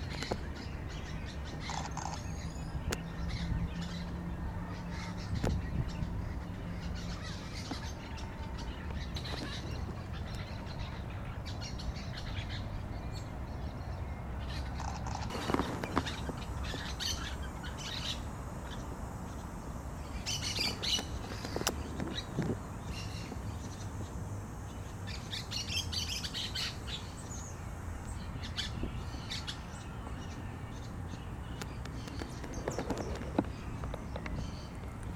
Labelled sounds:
Yellow-chevroned Parakeet (Brotogeris chiriri)
- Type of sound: call